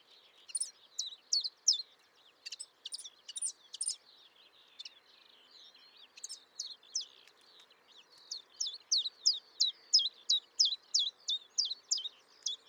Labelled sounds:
Common Chiffchaff (Phylloscopus collybita)